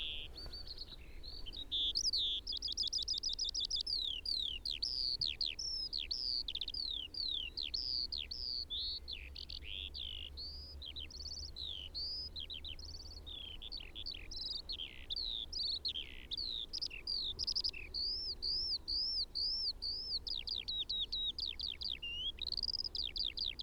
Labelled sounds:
Eurasian Skylark (Alauda arvensis)
- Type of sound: song
- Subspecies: arvensis
- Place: Ryedale District (near West Lutton), North Yorkshire, England, United Kingdom
- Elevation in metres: 100
- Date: 2020-05-21 08:57